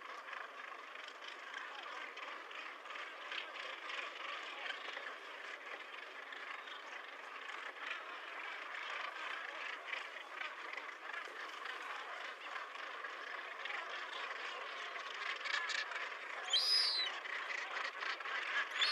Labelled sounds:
Great Black-backed Gull (Larus marinus)
- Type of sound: begging call